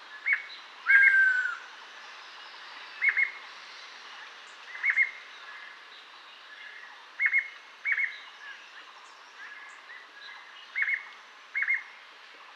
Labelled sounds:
Greater Necklaced Laughingthrush (Pterorhinus pectoralis)
- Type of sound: call
- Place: Eagle Nest, Sessni area and lower, Arrunachal Pradesh, India
- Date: 2018-04-02 09:00
- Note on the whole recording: Presumably this species and not Lesser Nl. LT. based on voice